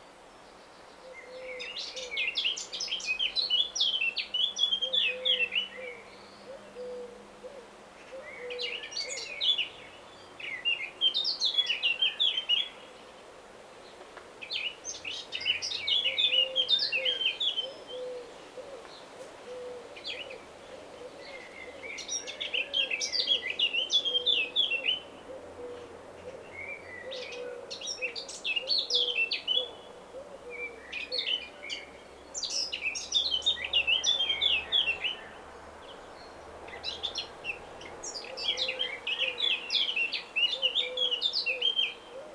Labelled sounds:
Eurasian Blackcap (Sylvia atricapilla)
- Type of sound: song